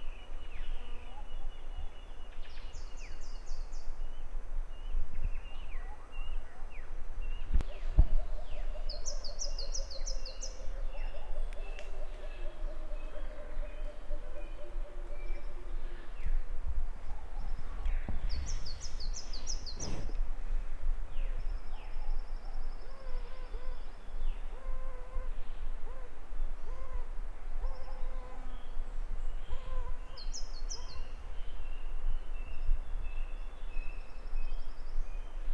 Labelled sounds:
Mistletoebird (Dicaeum hirundinaceum)
- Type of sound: song